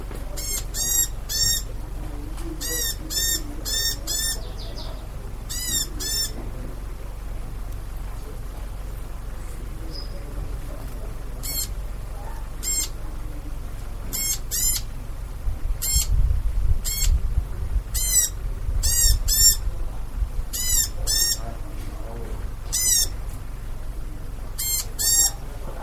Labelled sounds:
Grey-backed Camaroptera (Camaroptera brevicaudata)
- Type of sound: call
- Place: Lake Nakuru National Park, Kenya
- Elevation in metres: 1800
- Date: 2010-09-04 13:30